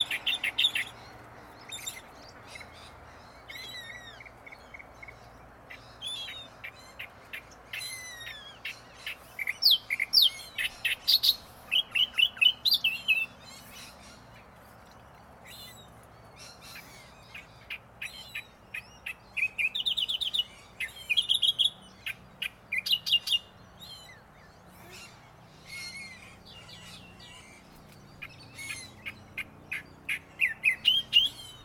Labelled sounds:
Australian Reed Warbler (Acrocephalus australis)
- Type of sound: song
- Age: adult
- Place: Lake Monger, Town of Cambridge, Western Australia, Australia
- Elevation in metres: 10
- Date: 2021-10-31 08:30
- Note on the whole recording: High-pass filter run in Audacity to remove background noise. One adult individual calling loudly amongst the reeds, <2 metres from the recordist. Weather clear (cloud cover <10%) and warm